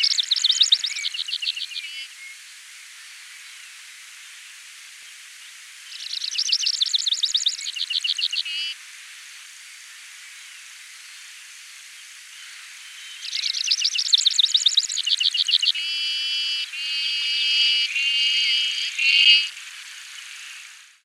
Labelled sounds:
Ochre-breasted Pipit (Anthus nattereri)
- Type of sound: song